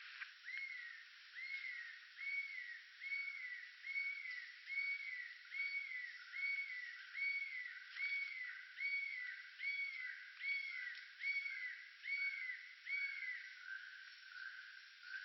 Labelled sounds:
Rufous Mourner (Rhytipterna holerythra)
- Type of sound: call
- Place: Barro Colorado Island, Colón, Panama
- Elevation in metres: 80
- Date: 2015-04-15 07:00
- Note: ID by Euclides Campos. Recorded in 120 year-old forest, filtered to reduce wind and insect noise